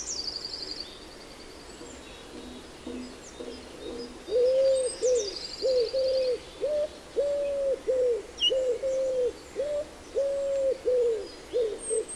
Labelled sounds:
Common Wood Pigeon (Columba palumbus)
- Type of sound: song